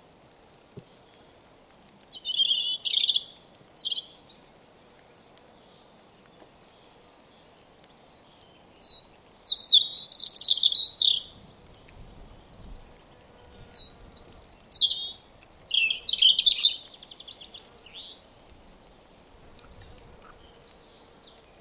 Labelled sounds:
European Robin (Erithacus rubecula)
- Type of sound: song